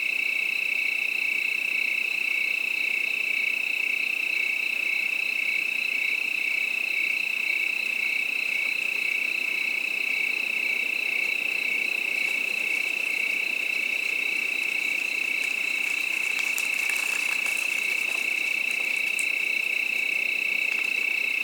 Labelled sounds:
Great Horned Owl (Bubo virginianus)